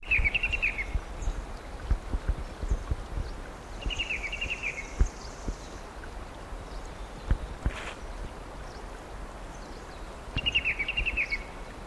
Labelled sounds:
Collared Grosbeak (Mycerobas affinis)
- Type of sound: call
- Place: Mengbi Pass, Maerkang-Balangshan highway, Sichuan, China
- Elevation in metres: 3900
- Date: 2011-06-12